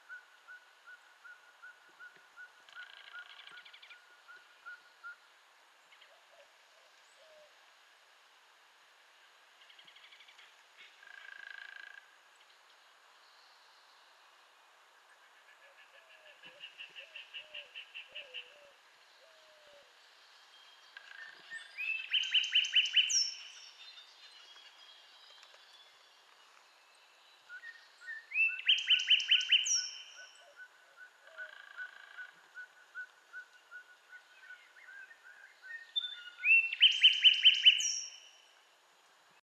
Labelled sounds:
Colima Pygmy Owl (Glaucidium palmarum)
- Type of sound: song